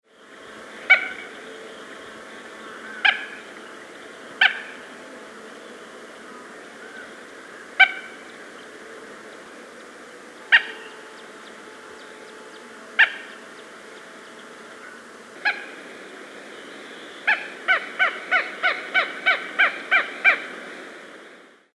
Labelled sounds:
Bicolored Hawk (Accipiter bicolor)
- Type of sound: song
- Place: Acambuco, Tartagal, Salta, Argentina
- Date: 2005-08-10